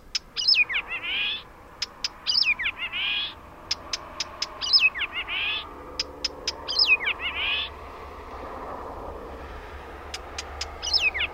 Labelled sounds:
Blyth's Reed Warbler (Acrocephalus dumetorum)
- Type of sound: song